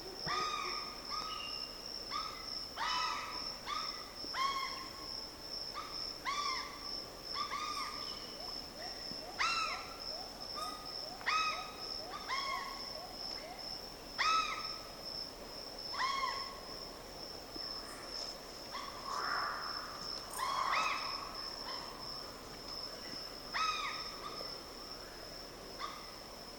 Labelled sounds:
Grey Crow (Corvus tristis)
- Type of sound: call